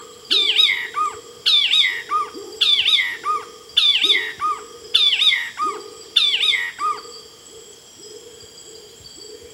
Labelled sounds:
Moustached Wren (Pheugopedius genibarbis)
- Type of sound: song
- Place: Crasto forest, Sergipe, Brazil
- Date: 2004-02-02 17:30
- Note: ID certainty 100%. (Archiv. tape 305 side B track 42 seq. A)